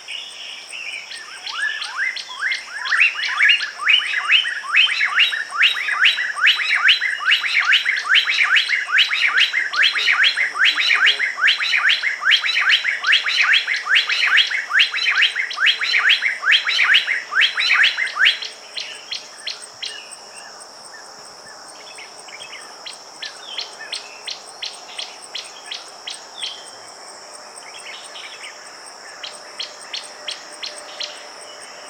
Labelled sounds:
Stone Partridge (Ptilopachus petrosus)
- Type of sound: song